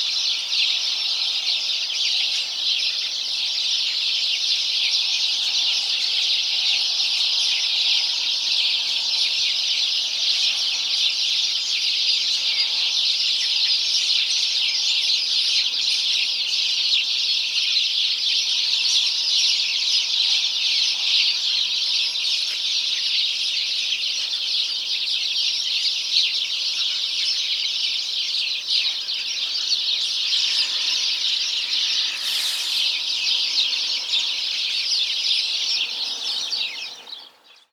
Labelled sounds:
House Sparrow (Passer domesticus)
- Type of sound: call